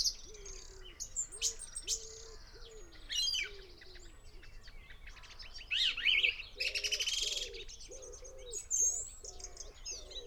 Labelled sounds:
Song Thrush (Turdus philomelos)
- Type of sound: song